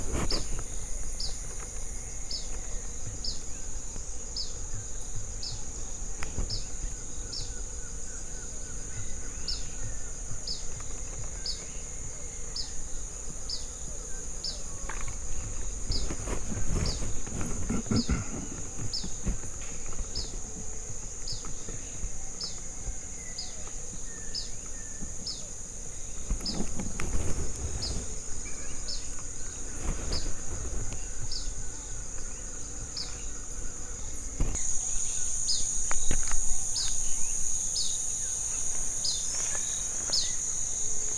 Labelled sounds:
Yellow-bellied Flycatcher (Empidonax flaviventris)
- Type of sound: call
- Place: Bosque del Rio Tigre Lodge, Osa Peninsula, Costa Rica
- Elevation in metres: 80
- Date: 2020-03-06 09:00